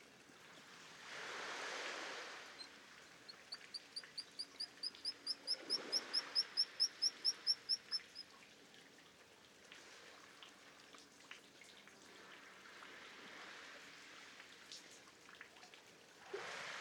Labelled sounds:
Black Guillemot (Cepphus grylle)
- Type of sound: call, display
- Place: Wicklow, Wicklow, County Wicklow, Ireland
- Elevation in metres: 10
- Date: 2022-05-03 07:30